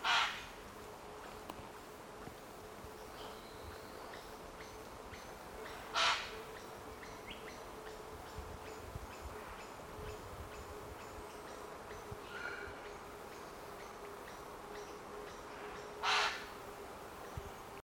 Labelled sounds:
Crested Satinbird (Cnemophilus macgregorii)
- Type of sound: call